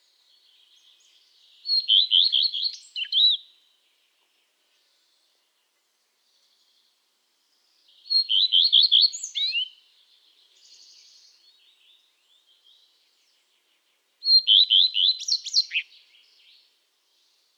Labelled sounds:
Common Redstart (Phoenicurus phoenicurus)
- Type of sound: song
- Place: Forêt Domaniale des Trois Pignons (near Arbonne-la-Forêt), Seine-et-Marne, Île-de-France, France
- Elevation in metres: 70
- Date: 2019-06-01 06:00